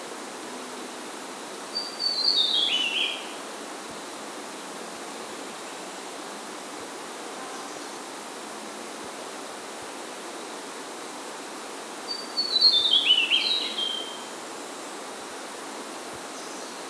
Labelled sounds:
Javan Tesia (Tesia superciliaris)
- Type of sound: song
- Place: Cipanas, Cianjur Regency, West Java, Indonesia
- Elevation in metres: 1600
- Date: 2001-09-08 10:45
- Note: Summit trail at 1700m, 3 birds present